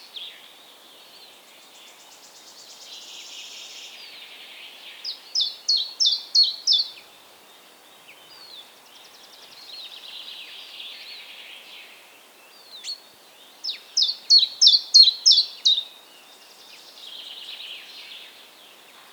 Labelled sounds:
Common Chiffchaff (Phylloscopus collybita)
- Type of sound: song